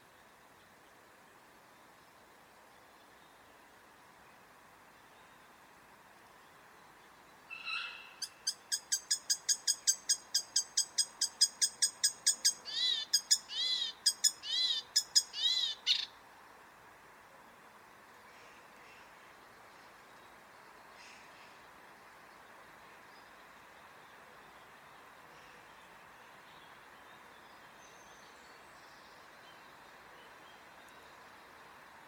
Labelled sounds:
Icterine Warbler (Hippolais icterina)
- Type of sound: song